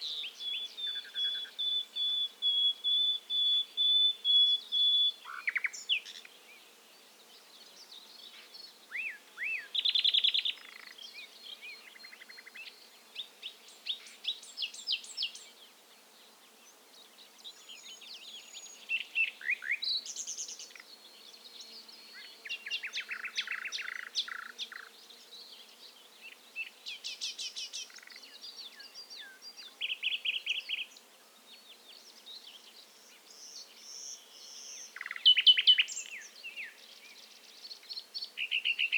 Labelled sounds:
Common Nightingale (Luscinia megarhynchos)
- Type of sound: song